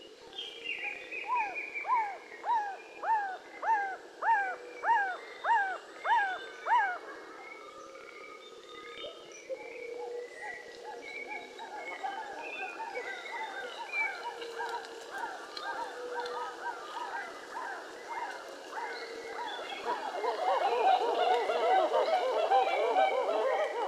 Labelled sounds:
Black-tailed Trogon (Trogon melanurus)
- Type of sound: song